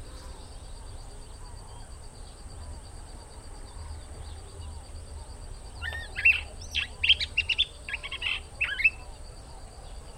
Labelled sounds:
Curve-billed Thrasher (Toxostoma curvirostre)
- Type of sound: song